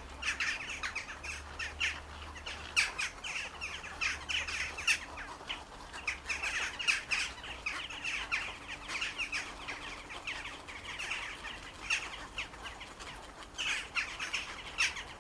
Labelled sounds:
Western Jackdaw (Coloeus monedula)
- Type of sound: call